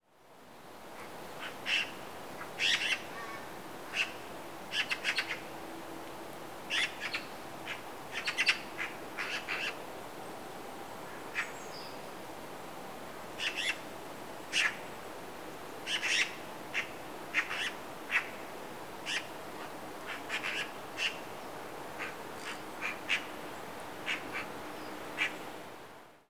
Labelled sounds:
Eurasian Magpie (Pica pica)
- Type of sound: call
- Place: Gemeinde Schlins (near Schlins), Feldkirch, Vorarlberg, Austria
- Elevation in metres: 550
- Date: 2021-12-13 11:00
- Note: ZOOM H4n Pro (+ Windshield) hidden on the ground next to compost heap, in our garden, edge of forest recording not modified